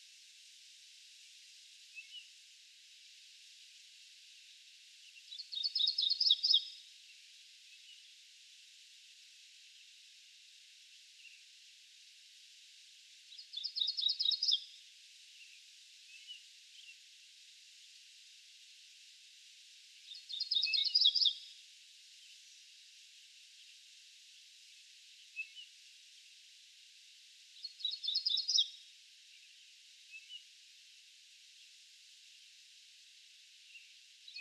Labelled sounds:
MacGillivray's Warbler (Geothlypis tolmiei)
- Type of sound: song